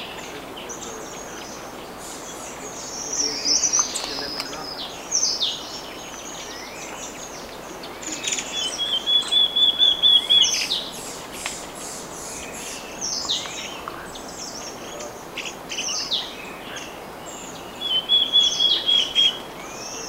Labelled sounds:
Whiskered Yuhina (Yuhina flavicollis)
- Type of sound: song